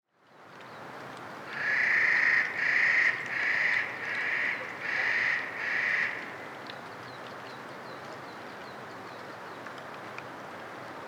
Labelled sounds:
Spotted Nutcracker (Nucifraga caryocatactes)
- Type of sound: call
- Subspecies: macella
- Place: Polangpati, Rasuwa, Bagmati Province, Nepal
- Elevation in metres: 3100
- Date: 2023-03-06 09:00